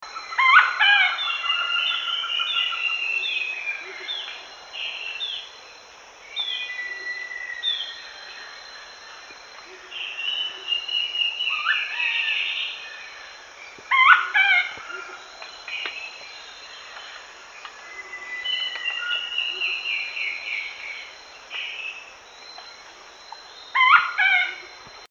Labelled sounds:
Scaly-breasted Woodpecker (Celeus grammicus)
- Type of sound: call?
- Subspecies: grammicus
- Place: Junglaven Lodge, Amazonas, Venezuela
- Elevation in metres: 120
- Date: 2009-03-09